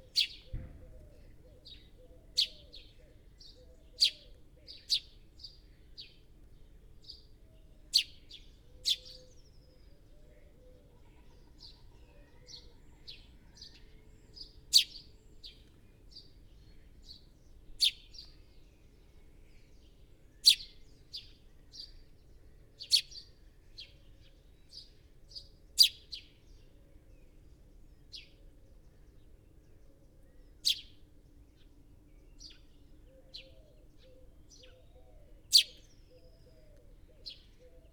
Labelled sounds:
Eurasian Tree Sparrow (Passer montanus)
- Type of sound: call